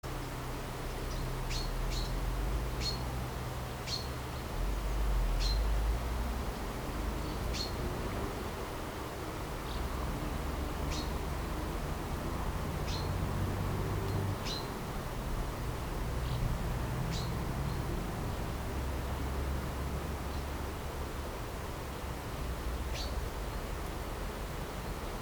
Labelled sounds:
Common Chaffinch (Fringilla coelebs)
- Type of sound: call
- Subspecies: solomkoi
- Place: Alushta, Krym, Russian Federation
- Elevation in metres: 160
- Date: 2016-08-06 08:00